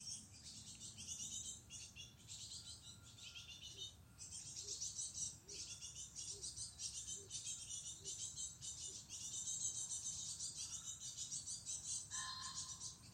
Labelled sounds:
Great Tit (Parus major)
- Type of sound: begging call
- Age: juvenile
- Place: Stockholm, Stockholm Municipality, Stockholms län, Sweden
- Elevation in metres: 10
- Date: 2021-07-02 13:30